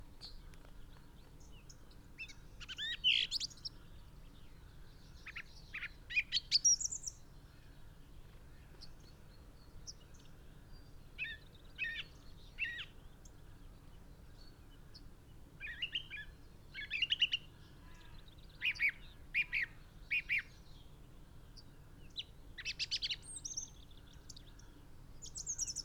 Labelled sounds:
Song Thrush (Turdus philomelos)
- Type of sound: song
- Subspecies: clarkei
- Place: Ryedale District, (near Weaverthorpe), North Yorkshire, England, United Kingdom
- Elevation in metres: 110
- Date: 2021-03-04 07:36